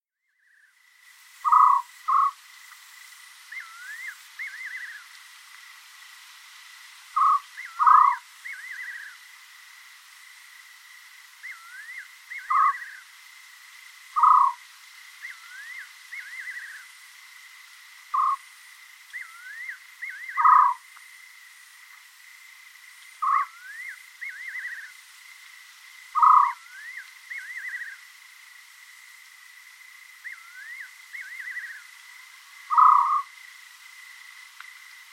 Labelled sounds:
African Scops Owl (Otus senegalensis)
- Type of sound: call
- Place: Shaw Park, Bathurst District, Eastern Cape, South Africa
- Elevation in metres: 70
- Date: 2017-06-05 18:30
- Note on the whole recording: Two birds calling from within the canopy of a tree